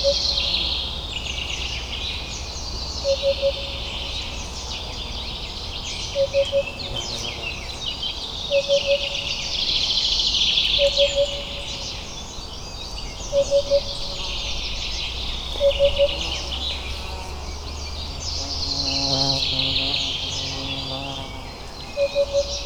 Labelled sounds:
Eurasian Hoopoe (Upupa epops)
- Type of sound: song